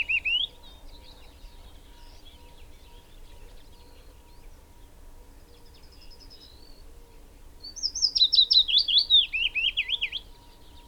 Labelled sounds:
Willow Warbler (Phylloscopus trochilus)
- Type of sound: song